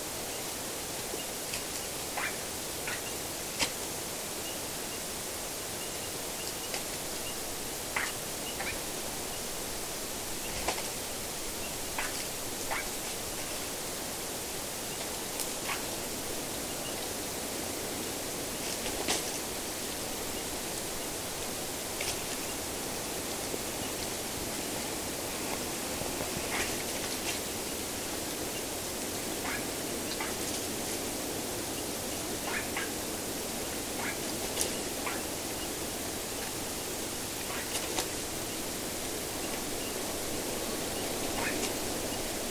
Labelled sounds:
Siberian Jay (Perisoreus infaustus)
- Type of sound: call